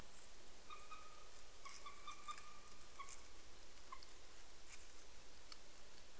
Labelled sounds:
Common Moorhen (Gallinula chloropus)
- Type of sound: nocturnal flight call
- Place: Bieszczady Mts., Gmina Baligród (near Jabłonki), leski, Podkarpackie, Poland
- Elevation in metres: 700
- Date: 2020-04-27 01:00